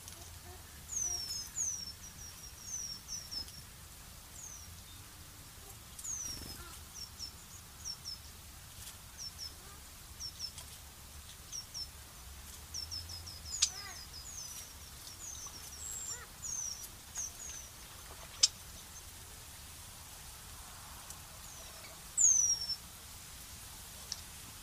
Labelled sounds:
African Reed Warbler (Acrocephalus baeticatus)